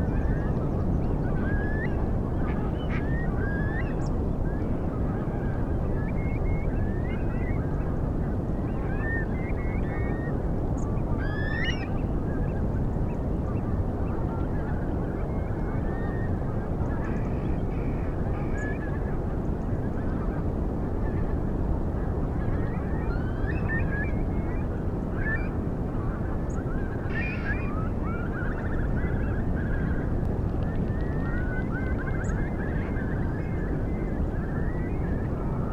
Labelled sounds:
Pink-footed Goose (Anser brachyrhynchus)